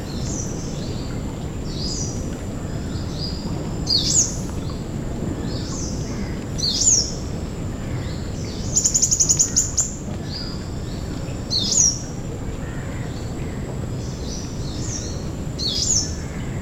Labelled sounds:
Copper-throated Sunbird (Leptocoma calcostetha)
- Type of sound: song